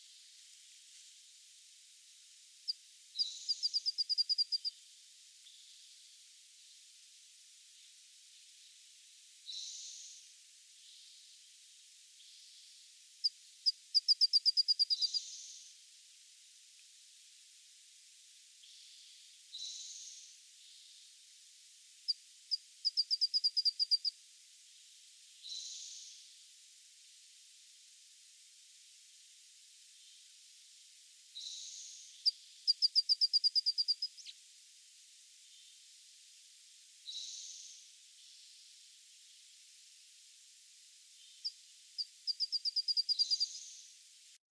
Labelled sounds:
California Towhee (Melozone crissalis)
- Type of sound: song